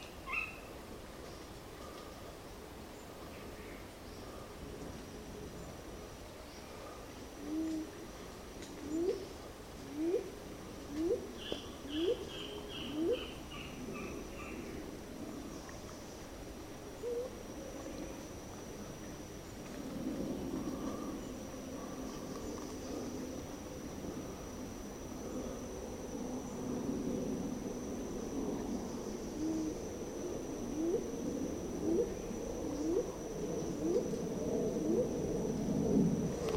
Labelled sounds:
Superb Fruit Dove (Ptilinopus superbus)